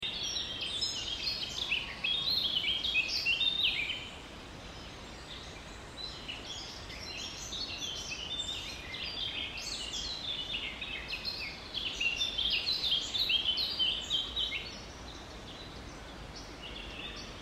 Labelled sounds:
Eurasian Blackcap (Sylvia atricapilla)
- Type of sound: song
- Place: Neuenburg, Friesland, Niedersachsen, Neuenburger Forst, Germany
- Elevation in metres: 20
- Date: 2014-05-18 16:46
- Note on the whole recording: in underwood of Neuenburg Forest